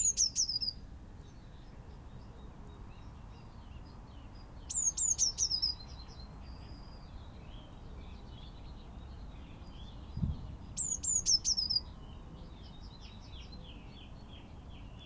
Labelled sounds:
Eurasian Blue Tit (Cyanistes caeruleus)
- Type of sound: call